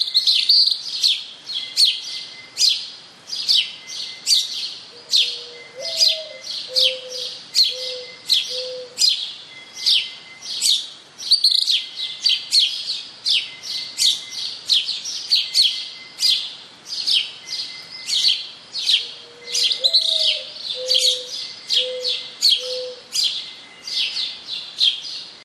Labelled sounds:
Mourning Dove (Zenaida macroura)
- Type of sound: song